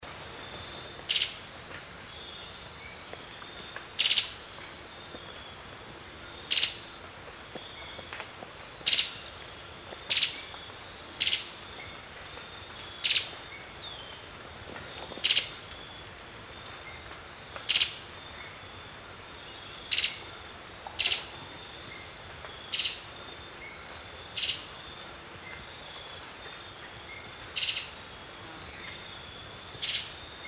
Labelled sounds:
Sharp-tailed Streamcreeper (Lochmias nematura)
- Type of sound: call
- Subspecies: sororius
- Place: Napo: Napo Galeras, Ecuador
- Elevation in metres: 1175
- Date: 2005-04-01 07:50